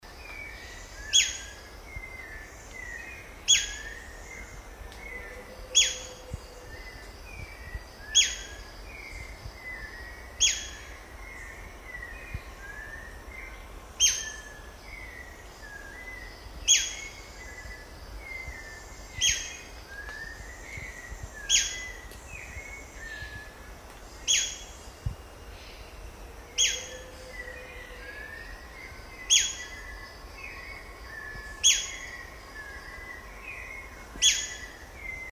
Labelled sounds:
Russet-winged Spadebill (Platyrinchus leucoryphus)
- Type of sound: call
- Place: Reserva Ecológica de Guapiaçu, RJ, Brazil
- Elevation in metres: 80
- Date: 2008-08-26 16:30